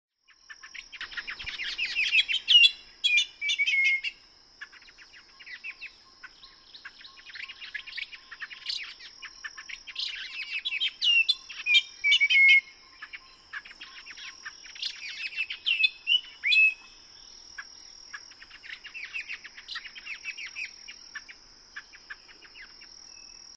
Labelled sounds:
Mountain Illadopsis (Illadopsis pyrrhoptera)